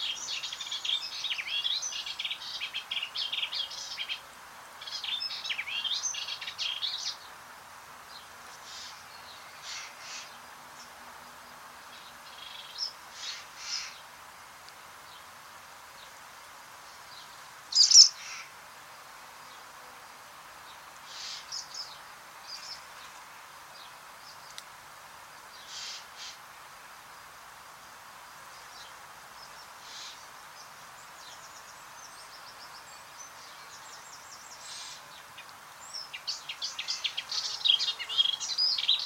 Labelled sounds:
Melodious Warbler (Hippolais polyglotta)
- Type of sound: song